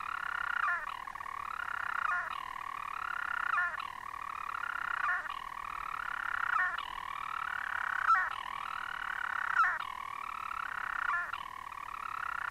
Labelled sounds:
European Storm Petrel (Hydrobates pelagicus)
- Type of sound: song